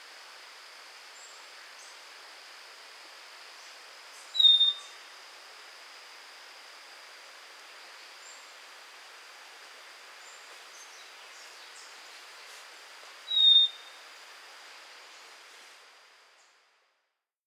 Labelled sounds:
Southern Nightingale-Wren (Microcerculus marginatus)
- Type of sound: song